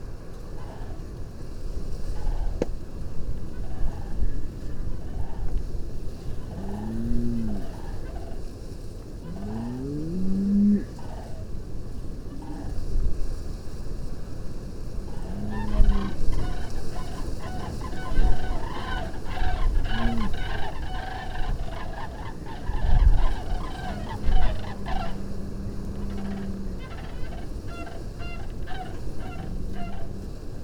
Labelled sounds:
Sandhill Crane (Antigone canadensis)
- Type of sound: call, flight call
- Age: adult
- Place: Lamoille Valley, Elko County, Nevada, United States
- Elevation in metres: 1700
- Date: 2021-04-08 08:00
- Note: Recording is normalized. Flock of 20 cranes in a large hay meadow